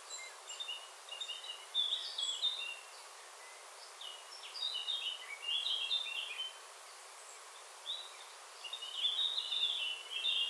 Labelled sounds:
Eurasian Blackcap (Sylvia atricapilla)
- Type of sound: song